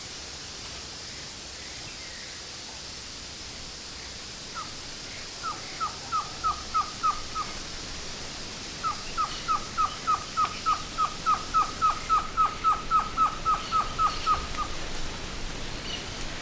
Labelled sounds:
Green-backed Trogon (Trogon viridis)